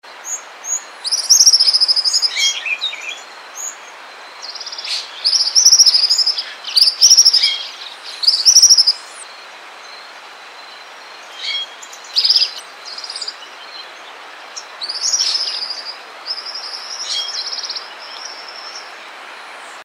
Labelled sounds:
Tropical Kingbird (Tyrannus melancholicus)
- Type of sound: song
- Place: Orosi, Cartago, Costa Rica
- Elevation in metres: 1100
- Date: 2014-01-07 09:00